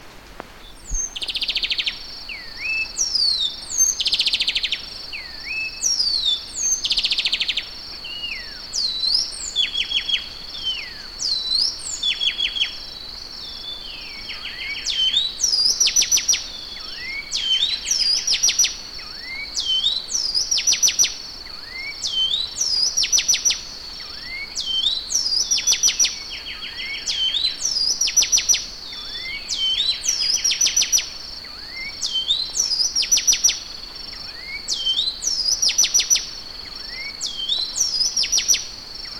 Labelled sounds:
Coraya Wren (Pheugopedius coraya)
- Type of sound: song
- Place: km 73 area, Bolivar, Venezuela
- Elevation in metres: 73
- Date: 1998-08-05